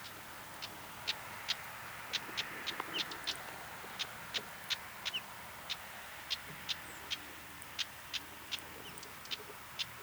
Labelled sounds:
Booted Warbler (Iduna caligata)
- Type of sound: alarm call, call
- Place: Kandiküla, Tartu City, Tartu maakond, Estonia
- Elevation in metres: 60
- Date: 2020-07-05 05:00